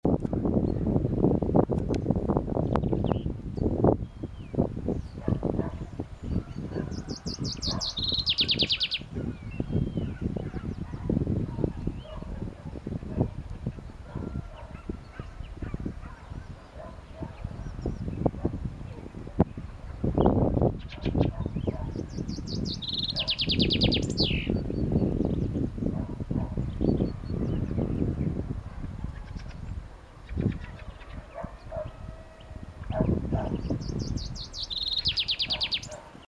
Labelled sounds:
Common Chaffinch (Fringilla coelebs)
- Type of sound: song
- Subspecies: coelebs
- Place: Toky, Pidvolochys'kyi district, Ternopil's'ka oblast, Ukraine
- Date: 2019-03-31 18:05